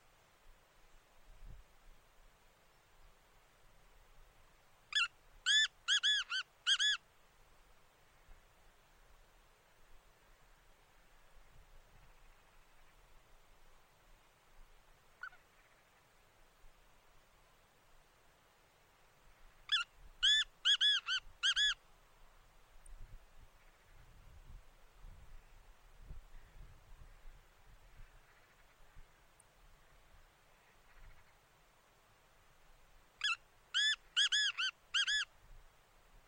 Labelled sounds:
Black Francolin (Francolinus francolinus)